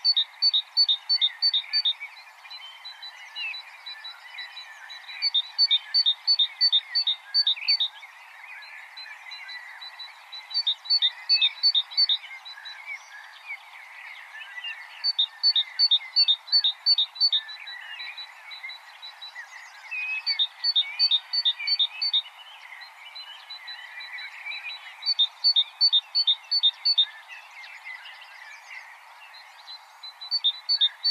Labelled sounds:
Great Tit (Parus major)
- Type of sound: song